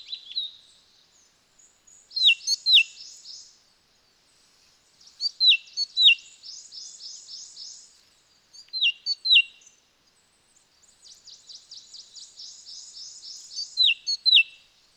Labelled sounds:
Rufous-naped Tit (Periparus rufonuchalis)
- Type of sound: call